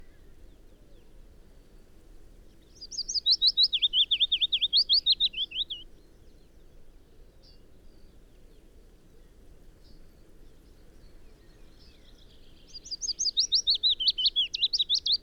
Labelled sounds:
Willow Warbler (Phylloscopus trochilus)
- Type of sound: song
- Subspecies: trochilus
- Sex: male
- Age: adult
- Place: Ryedale District (near Helperthorpe), North Yorkshire, England, United Kingdom
- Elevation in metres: 80
- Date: 2020-06-27 08:23
- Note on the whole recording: Willow warbler song ... dpa 4060s in parabolic to MIxPre3 ... not edited ... background noise